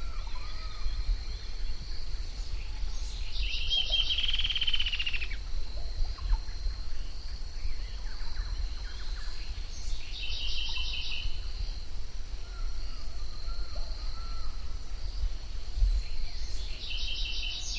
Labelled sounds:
Creamy-bellied Antwren (Herpsilochmus motacilloides)
- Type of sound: song